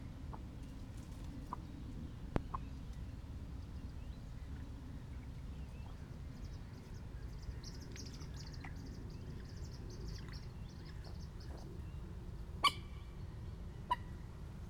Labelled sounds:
Common Moorhen (Gallinula chloropus)
- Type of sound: call, hatchling or nestling
- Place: Hensies, Hainaut, Wallonie, Belgium
- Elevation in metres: 20
- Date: 2019-07-07 10:00